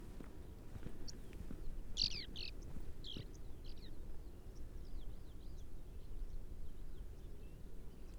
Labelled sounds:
Eurasian Skylark (Alauda arvensis)
- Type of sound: call
- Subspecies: arvensis
- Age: adult
- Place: Ryedale District, (near West Lutton), North Yorkshire, England, United Kingdom
- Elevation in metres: 90
- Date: 2021-03-26 07:58
- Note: Skylark call ... dpa 4060s in parabolic to MixPre3 ... not edited ... background noise